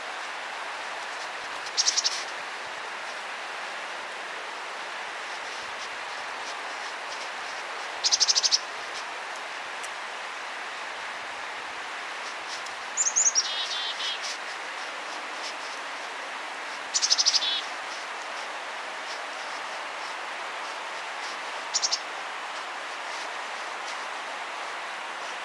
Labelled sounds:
Black-capped Chickadee (Poecile atricapillus)
- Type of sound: call
- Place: Loveland, Larimer County, Colorado, United States
- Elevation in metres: 1500
- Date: 2016-01-09 11:40
- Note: Recording edited and spliced for clarity. Big Thompson River riparian habitat